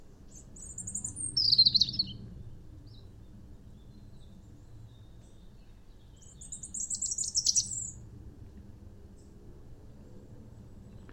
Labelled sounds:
European Robin (Erithacus rubecula)
- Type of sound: song
- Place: Saint-Marcel-Campes, Tarn, Languedoc-Roussillon Midi-Pyrénées, France
- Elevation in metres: 180
- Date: 2016-10-10 16:00